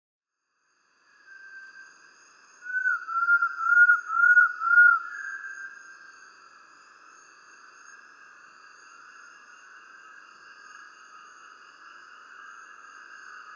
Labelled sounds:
Fasciated Antshrike (Cymbilaimus lineatus)
- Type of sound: song
- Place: Brownsberg, Brokopondo, Suriname
- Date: 2014-03-20 08:30